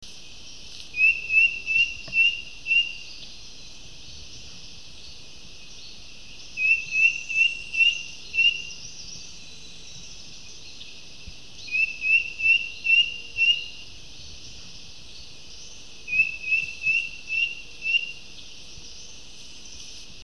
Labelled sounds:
Striped Cuckoo (Tapera naevia)
- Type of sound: song
- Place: Parque Estadual Mata dos Godoy, Londrina, Parana, Brazil
- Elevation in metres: 600
- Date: 2010-09-17 9:34